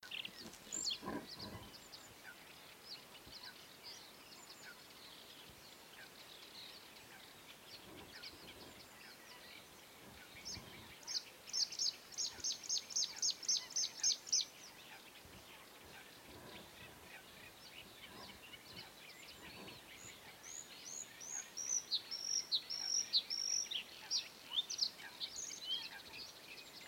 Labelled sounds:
Bluethroat (Luscinia svecica)
- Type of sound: song
- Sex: male
- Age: adult
- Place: Belval-en-Argonne, Marne, Grand Est, France
- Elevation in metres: 160
- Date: 2020-05-24 09:30